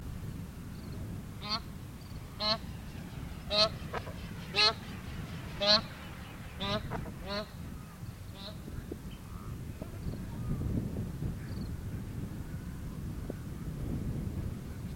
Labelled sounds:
Bar-headed Goose (Anser indicus)
- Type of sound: call
- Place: Baatsagaan, Bayankhongor, Mongolia
- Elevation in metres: 1300
- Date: 2017-05-26 20:00